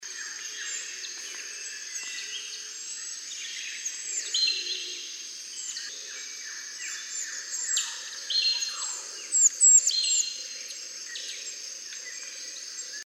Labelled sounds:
Small Minivet (Pericrocotus cinnamomeus)
- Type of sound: call
- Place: Road to Chidya Tapu, South Andaman County, Andaman and Nicobar Islands, India
- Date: 2017-04-25 6:00